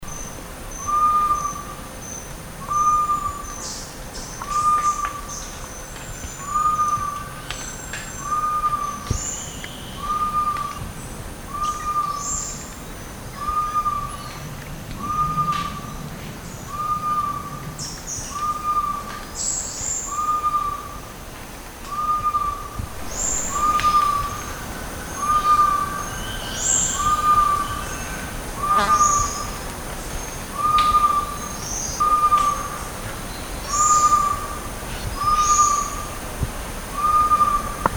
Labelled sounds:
Tawny-faced Quail (Rhynchortyx cinctus)
- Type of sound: call, song
- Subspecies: cinctus
- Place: Altos del Torreón, Altos de Cerro Azul, Panama
- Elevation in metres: 800
- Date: 2013-09-02 12:30
- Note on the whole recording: This is almost the entire series of calls - just a few of the single notes missed at the beginning. The first single notes or whistles are always softer, building up volume gradually. In this series there may be more than one bird involved. I suspect that the single note is the long-distance contact call, while the more complex call is a reply